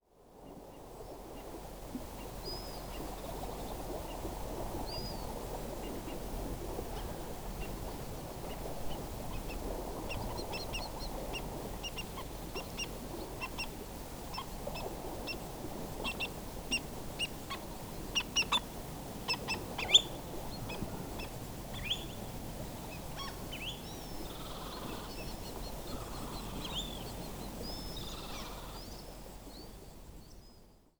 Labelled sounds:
Spotted Redshank (Tringa erythropus)
- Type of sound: call
- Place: Robertsfors Ö, Robertsfors Municipality, Västerbottens län, Sweden
- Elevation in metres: 0
- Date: 2023-07-30 06:00